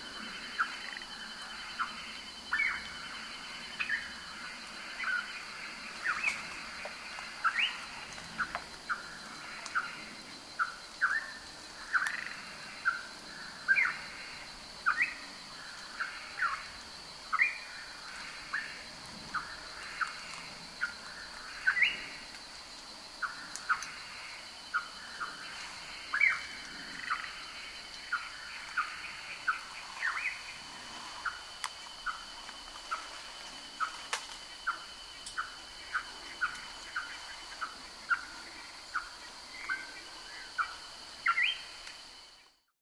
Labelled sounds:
Blue-and-white Mockingbird (Melanotis hypoleucus)
- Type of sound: song
- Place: Finca Rubel Chaim, Alta Verapaz, Guatemala
- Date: 2024-02-17 17:00